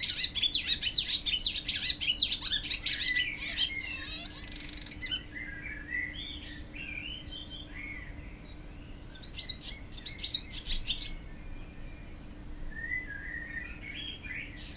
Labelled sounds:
Barn Swallow (Hirundo rustica)
- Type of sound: song